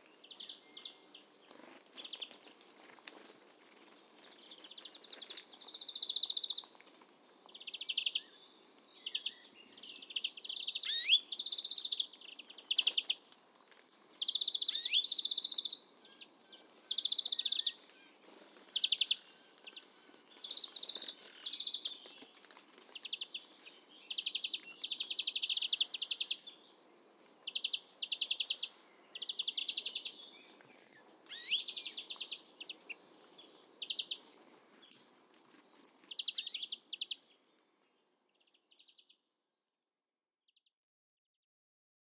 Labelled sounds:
European Greenfinch (Chloris chloris)